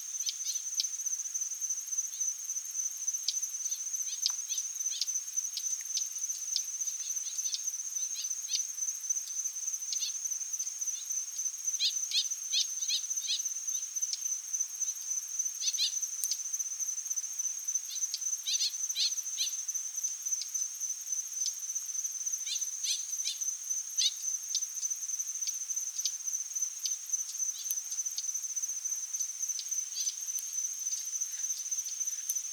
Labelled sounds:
Ashy Woodswallow (Artamus fuscus)
- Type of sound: flight call